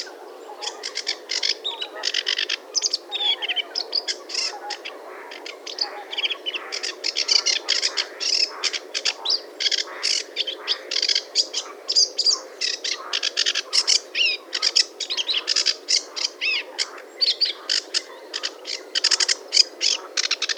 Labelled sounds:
Sedge Warbler (Acrocephalus schoenobaenus)